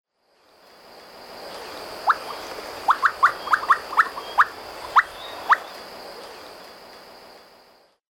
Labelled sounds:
Pauraque (Nyctidromus albicollis)
- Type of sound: call, calls in flight
- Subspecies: albicollis
- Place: Pichincha: Mindo area, Ecuador
- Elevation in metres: 1500